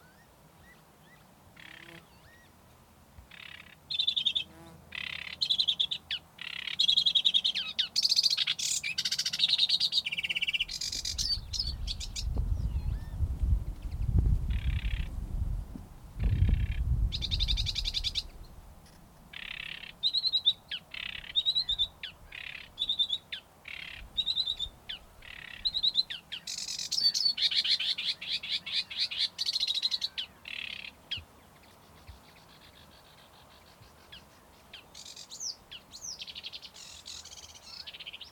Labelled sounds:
Sedge Warbler (Acrocephalus schoenobaenus)
- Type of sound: song